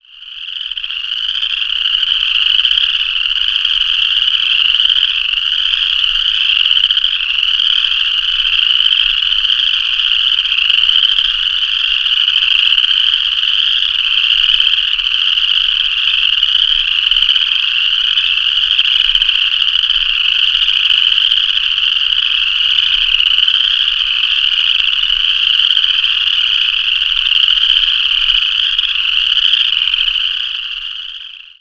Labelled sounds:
Upland Chorus Frog (Pseudacris feriarum)
- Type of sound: advertisement call
- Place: Youngtown, Lawrence County, Alabama, United States
- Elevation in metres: 200
- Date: 2023-01-30 14:00